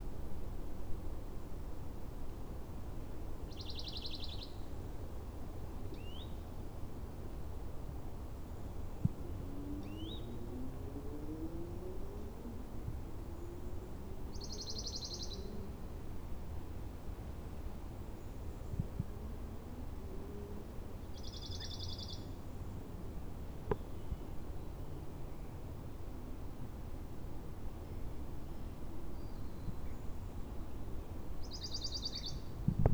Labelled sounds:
Western Bonelli's Warbler (Phylloscopus bonelli)
- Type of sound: call, song
- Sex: male
- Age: adult
- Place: Mata da Machada, Portugal
- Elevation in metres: 10
- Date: 2022-06-14 18:47